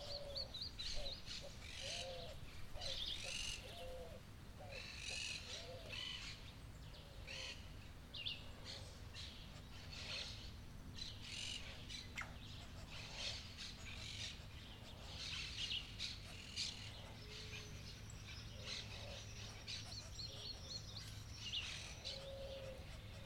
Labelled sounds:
Green-barred Woodpecker (Colaptes melanochloros)
- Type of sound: begging call
- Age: adult, juvenile
- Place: Ubajay, Departamento Colón, Entre Ríos, Argentina
- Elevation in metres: 30
- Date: 2021-11-08 07:00